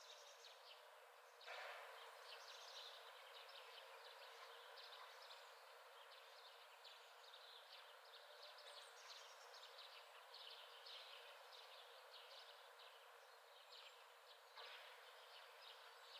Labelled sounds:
House Sparrow (Passer domesticus)
- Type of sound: call